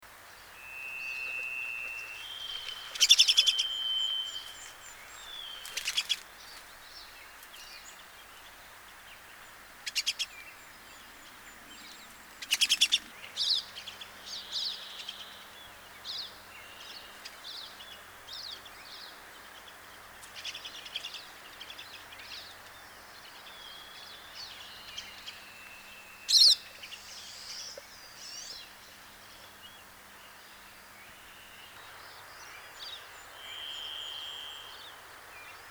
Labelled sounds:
Pine Siskin (Spinus pinus)
- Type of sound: call
- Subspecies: pinus
- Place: Lowell Point, Kenai Peninsula, Alaska, United States
- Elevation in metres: 30
- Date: 2015-06-06 04:51